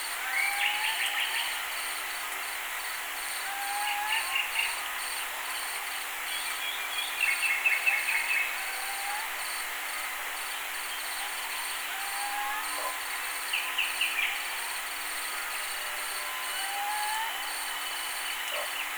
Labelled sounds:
Little Owl (Athene noctua)